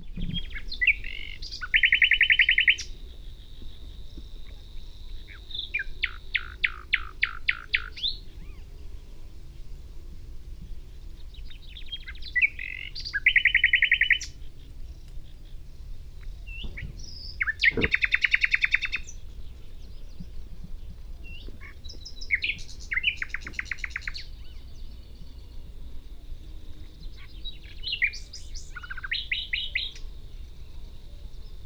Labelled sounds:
Common Nightingale (Luscinia megarhynchos)
- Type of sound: song
- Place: Arrondissement de Commercy (near Lachaussée), Meuse, Grand Est, France
- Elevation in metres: 220
- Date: 2023-05-13 10:30